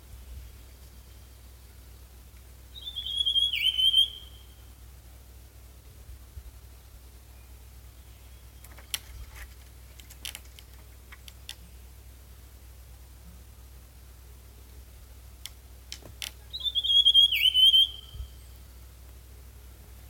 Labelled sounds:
Rufous Sibia (Heterophasia capistrata)
- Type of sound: song
- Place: Mukteshwar, Nainital, Uttarakhand, India
- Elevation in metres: 2300
- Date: 2018-04-20 17:00
- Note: This bird was flying from one perch to another and continuously singing